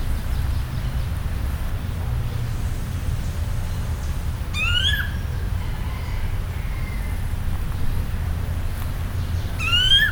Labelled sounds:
Clay-colored Thrush (Turdus grayi)
- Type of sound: call